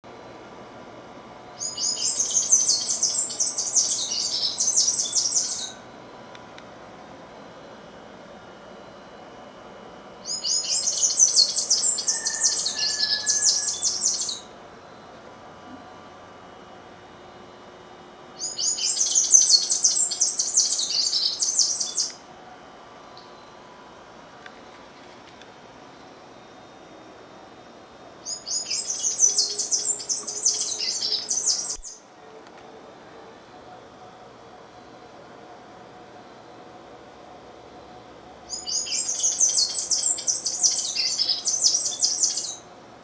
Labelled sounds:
Palm Tanager (Thraupis palmarum)
- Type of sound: song
- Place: Santa Rita do Novo Destino, Goiás, Chácara Jayrson, Brazil
- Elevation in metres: 500
- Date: 2018-11-16 6:04